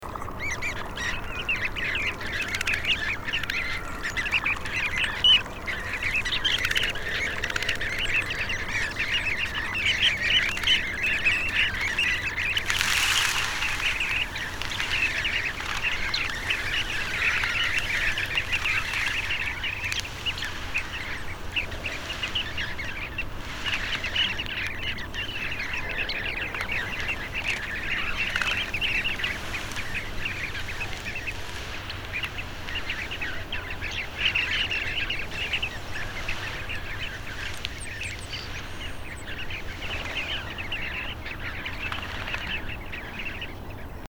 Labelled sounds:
Dunlin (Calidris alpina)
- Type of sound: call
- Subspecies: pacifica
- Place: United States Samish Island, Skagit Co., Washington, United States
- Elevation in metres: 10
- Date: 2011-04-22 06:20